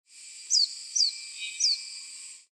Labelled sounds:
Hume's White-eye (Zosterops auriventer)
- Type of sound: call
- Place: Base of Old road to Fraser's Hill. The Gap, Pahang, Malaysia
- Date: 2014-05-27 09:30